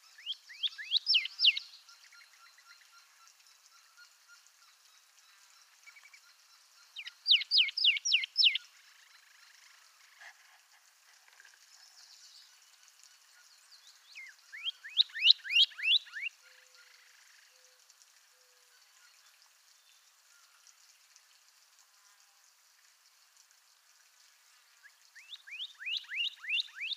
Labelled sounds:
Pyrrhuloxia (Cardinalis sinuatus)
- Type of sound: song